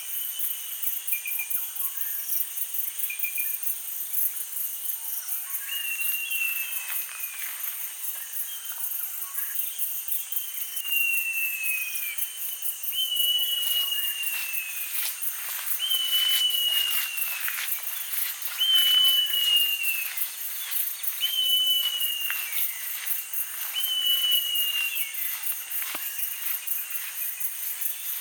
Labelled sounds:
Long-tailed Hawk (Urotriorchis macrourus)
- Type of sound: call